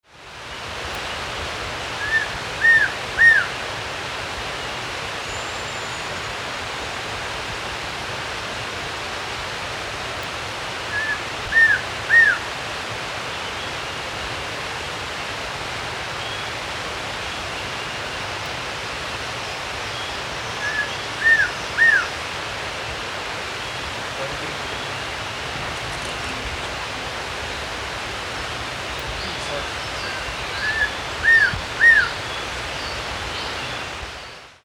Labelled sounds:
Masked Trogon (Trogon personatus)
- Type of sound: song
- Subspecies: temperatus
- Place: Pichincha: sw-slope of Volcán Corazon, Ecuador
- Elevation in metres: 3150
- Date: 1995-01-22 6:20